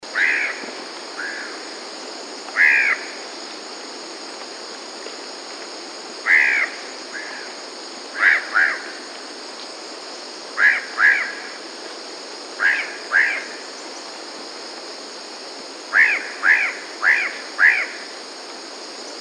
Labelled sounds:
Small Crow (Corvus samarensis)
- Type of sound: call
- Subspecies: samarensis
- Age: adult
- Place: Near waterfall trail, Samar National Park, Eastern Visayas, Philippines
- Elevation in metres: 190
- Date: 2020-02-22 07:30